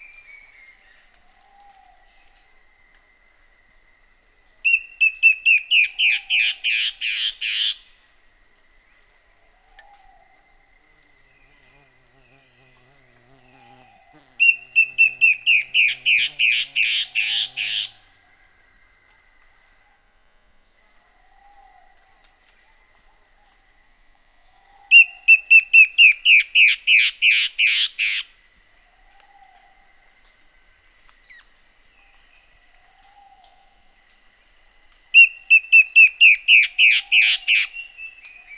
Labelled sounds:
Imeri Warbling Antbird (Hypocnemis flavescens)
- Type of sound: song